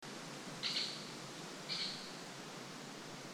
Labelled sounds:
Squirrel Cuckoo (Piaya cayana)
- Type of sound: call
- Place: Ipê - Belmonte, Bahia, Brazil
- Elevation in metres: 80
- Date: 2015-09-23 07:00
- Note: FCF01571 - Fonoteca Casa da Floresta